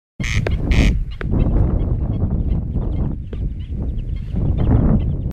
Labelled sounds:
Corn Crake (Crex crex)
- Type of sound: song
- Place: Municipality of Žabalj (near Đurđevo), Južnobački okrug, Vojvodina, Serbia
- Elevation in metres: 70
- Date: 2016-05-06 07:30